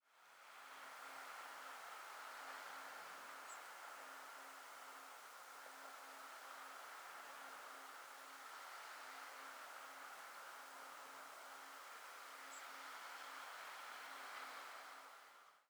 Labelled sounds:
Spotted Flycatcher (Muscicapa striata)
- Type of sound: nocturnal flight call
- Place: Kabeltromlebakken, Grenen, Skagen, Fredrikshavn Kommune, Denmark
- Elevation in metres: 0
- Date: 2020-08-30 02:20